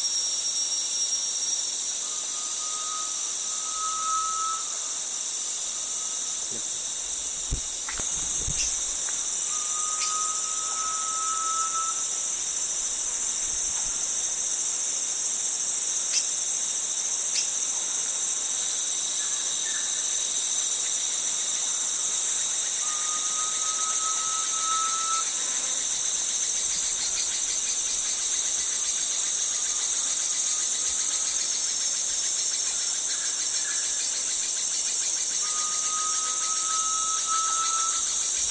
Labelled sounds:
Black-crowned Pitta (Erythropitta ussheri)
- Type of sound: song